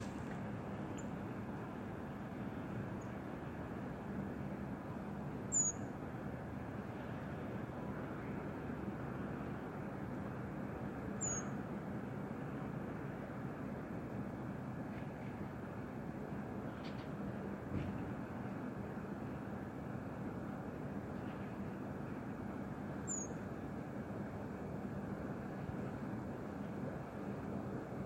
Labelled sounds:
Eurasian Treecreeper (Certhia familiaris)
- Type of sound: call
- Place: Stockholm, Stockholm Municipality, Stockholms län, Sweden
- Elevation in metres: 30
- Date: 2021-11-29 13:00
- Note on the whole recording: Some bad parts have been cut away